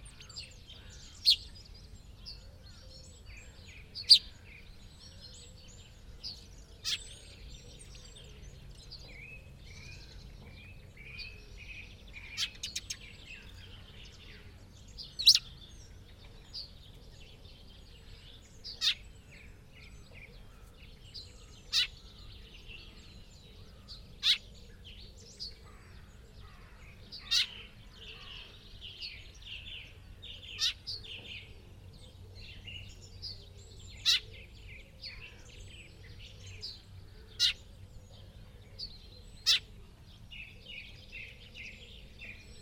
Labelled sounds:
Eurasian Tree Sparrow (Passer montanus)
- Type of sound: call